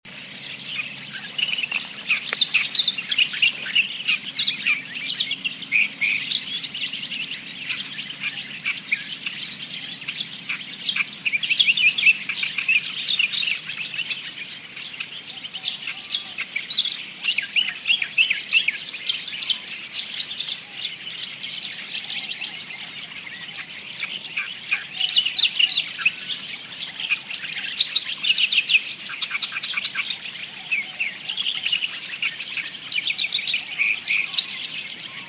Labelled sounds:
Australian Reed Warbler (Acrocephalus australis)
- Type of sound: song
- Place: Nimalaica Wetland, Shire of Broome, Western Australia, Australia
- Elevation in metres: 10
- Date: 2016-06-30 07:43
- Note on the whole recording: Calling from reeds above water. Very local here. Subspecies uncertain